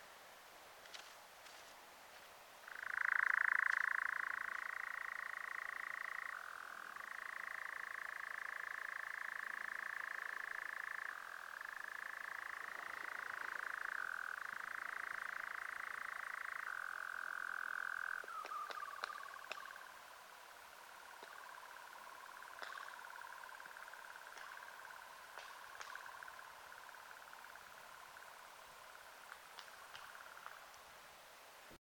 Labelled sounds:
European Nightjar (Caprimulgus europaeus)